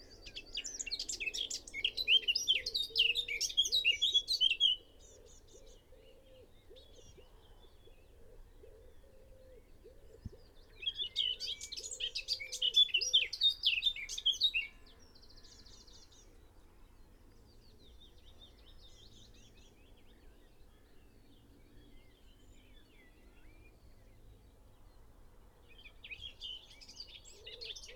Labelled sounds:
Eurasian Blackcap (Sylvia atricapilla)
- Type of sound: song